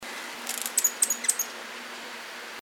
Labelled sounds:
Broad-billed Hummingbird (Cynanthus latirostris)
- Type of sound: call
- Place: SW Patagonia, Arizona, United States
- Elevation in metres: 1200
- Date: 2012-08-25 16:30
- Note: Calls from a female being chased by an Archilochus alexandri at feeders at ranch house